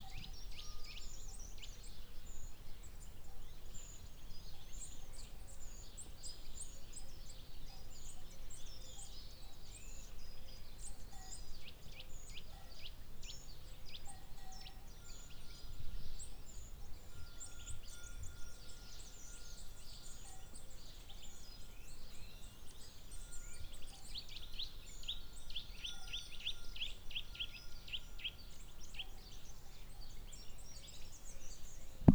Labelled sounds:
Eurasian Nuthatch (Sitta europaea)
- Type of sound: call
- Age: adult
- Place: Montados de Foros da Tojeira, Portugal
- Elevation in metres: 170
- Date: 2022-06-11 07:46